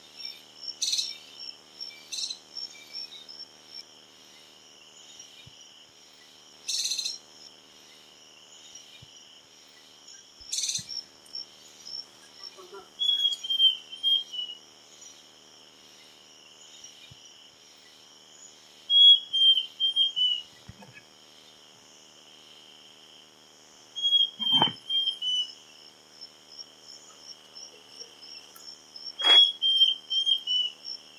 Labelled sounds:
Cordillera Azul Antbird (Myrmoderus eowilsoni)
- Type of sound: alarm call, song
- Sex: male
- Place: Plataforma, San Martin, Peru
- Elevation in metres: 1504
- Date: 2016-11-17 07:30
- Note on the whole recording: Bird was calling by itself, I recorded and I used the playback and bird came so aggressive with a alarm call them start singing for a while. this bird was a male we had a good views, this bird is Antbird tipe but its behaviors is mostly like Tapaculo, sometimes like Leaftosser, most of the time walking and calling at the same time